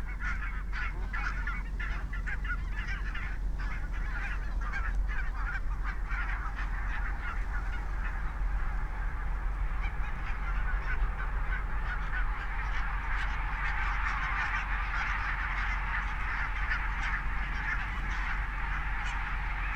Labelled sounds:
Barnacle Goose (Branta leucopsis)